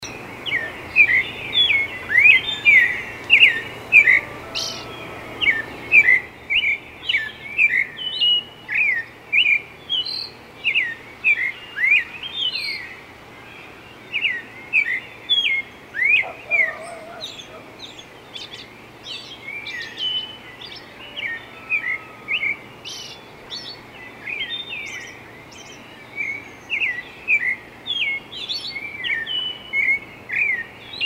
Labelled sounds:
Clay-colored Thrush (Turdus grayi)
- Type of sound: song
- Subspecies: casius
- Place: Hotel Bougainvillea, San Jose, Costa Rica
- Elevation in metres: 1500
- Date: 2012-06-28